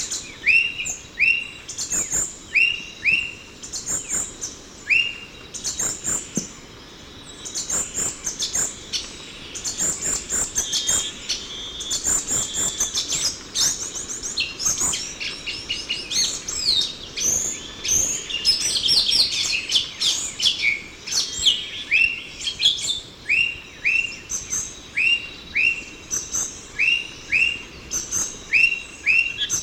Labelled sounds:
Ochre-breasted Tanager (Chlorothraupis stolzmanni)
- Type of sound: dawn song